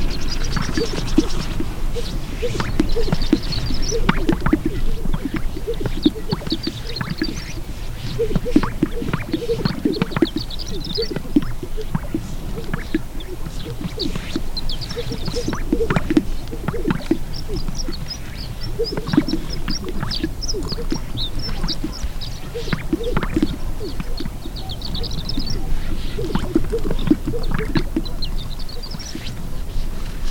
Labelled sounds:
Sage Grouse (Centrocercus urophasianus)
- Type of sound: song